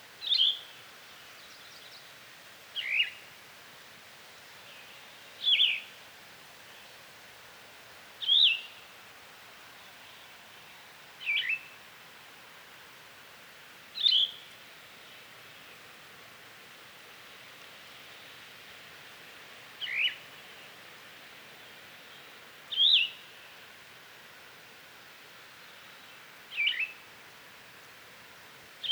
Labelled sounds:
Yellow-throated Vireo (Vireo flavifrons)
- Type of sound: song